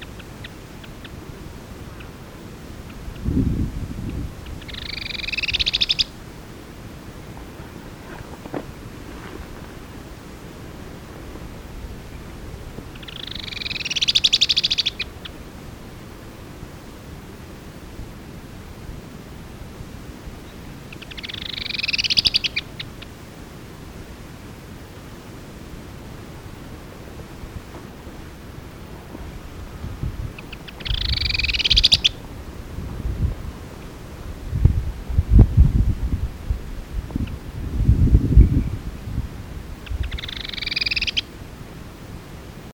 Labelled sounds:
Stout-billed Cinclodes (Cinclodes excelsior)